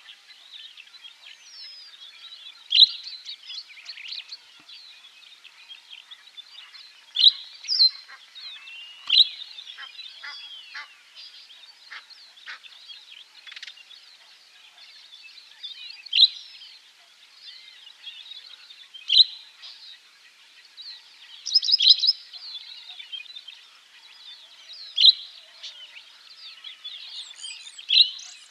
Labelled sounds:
Cape Sparrow (Passer melanurus)
- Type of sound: call